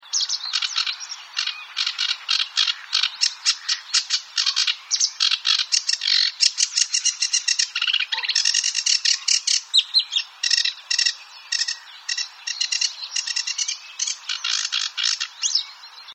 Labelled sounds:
Sedge Warbler (Acrocephalus schoenobaenus)
- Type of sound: song
- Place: Embassament d'Utxesa-Secà-canyissar, Spain
- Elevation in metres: 150
- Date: 2013-03-29 08:09